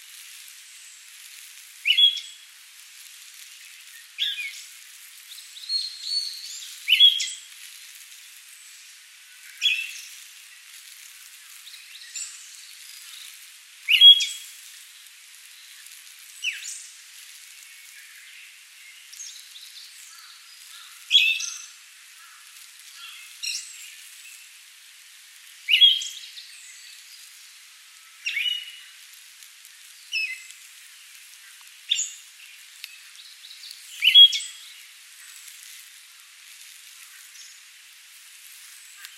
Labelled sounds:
Siberian Thrush (Geokichla sibirica)
- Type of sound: song